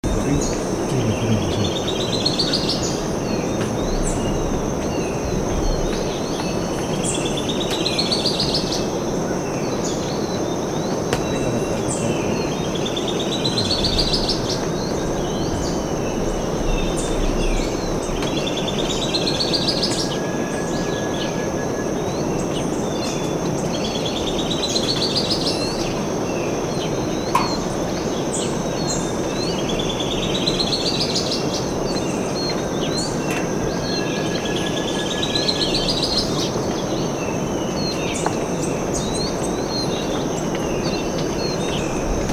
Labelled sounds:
Wedge-billed Woodcreeper (Glyphorynchus spirurus)
- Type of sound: song
- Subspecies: subrufescens
- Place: Pichincha: Reserva Mashpi Shungo, Ecuador
- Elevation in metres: 525
- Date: 2023-10-25 06:10
- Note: Edge of wet forest